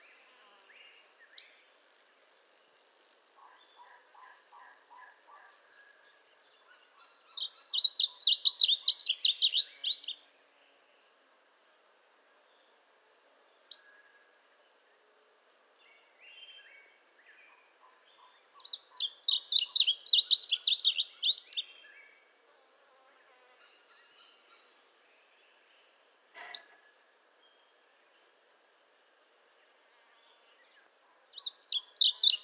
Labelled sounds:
Varied Bunting (Passerina versicolor)